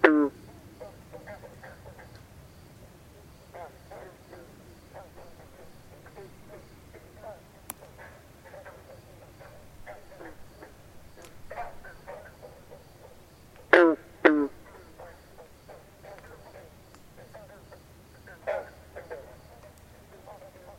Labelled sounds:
Bronze Frog (Aquarana clamitans)
- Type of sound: advertisement call